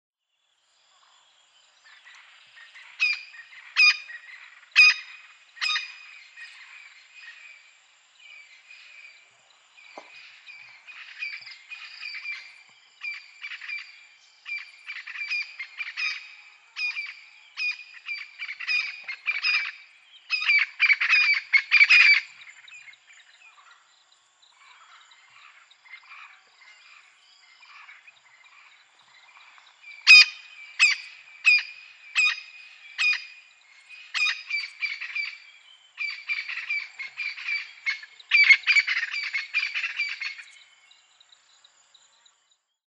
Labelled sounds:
Crested Francolin (Ortygornis sephaena)
- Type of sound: song
- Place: Tamboti Bush Lodge, Dinokeng Game Reserve, Pretoria, South Africa
- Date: 2013-02-01 18:00